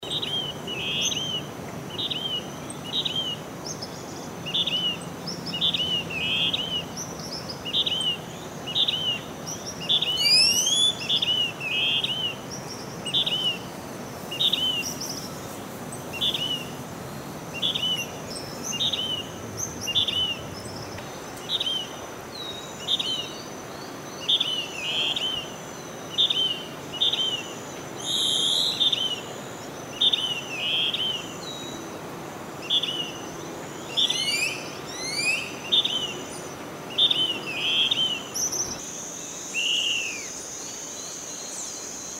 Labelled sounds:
Yellow-bellied Elaenia (Elaenia flavogaster)
- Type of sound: Dawn song, call, song
- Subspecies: pallididorsalis
- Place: Country Inn & Suites, Panama City, Panama
- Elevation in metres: 0
- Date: 2009-01-16